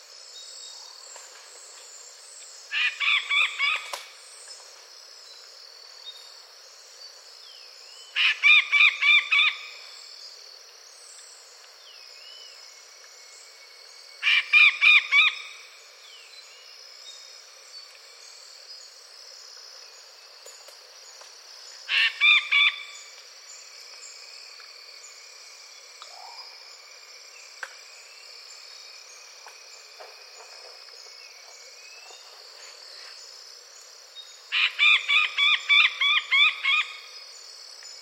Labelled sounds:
Vogelkop Melidectes (Melidectes leucostephes)
- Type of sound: call
- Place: Syoubri, Arfak Mountains, Indonesia
- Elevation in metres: 1200
- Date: 2017-09-12 11:00